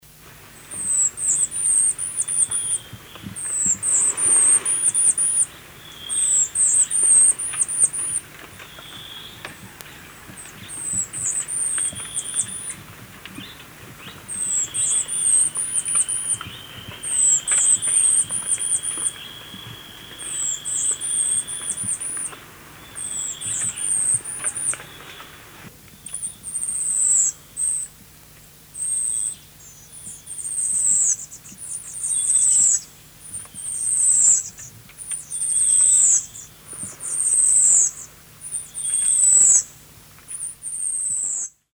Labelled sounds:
Tanager Finch (Oreothraupis arremonops)
- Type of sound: song
- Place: Pichincha: Tandayapa ridge 3 km SSW Tandayapa, Ecuador
- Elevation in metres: 2300